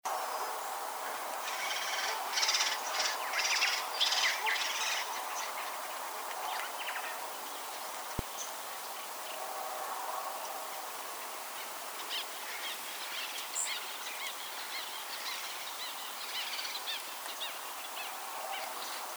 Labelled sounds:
Grey-breasted Woodpecker (Melanerpes hypopolius)
- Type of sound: call
- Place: Oaxaca, El Yagul Ruins, Mexico
- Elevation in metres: 1700
- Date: 2015-01-26 10:30
- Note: Distant natural vocalizations from a pair (not clear if same as in XC212608 or XC212611) in columnar cactus in arid deciduous brushland by ruins parkinglot